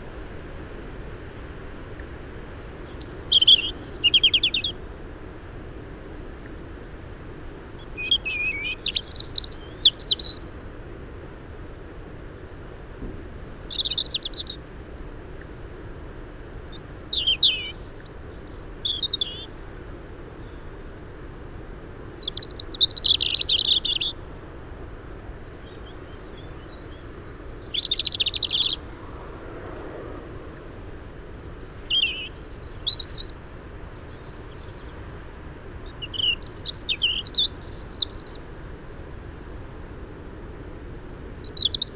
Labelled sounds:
European Robin (Erithacus rubecula)
- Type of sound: song